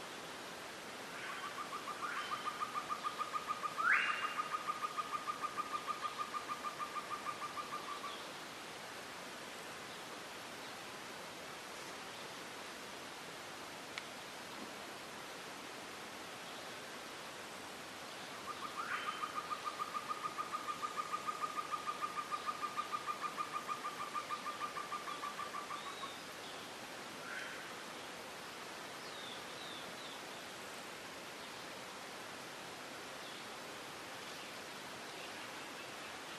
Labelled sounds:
Pacific Pygmy Owl (Glaucidium peruanum)
- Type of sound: song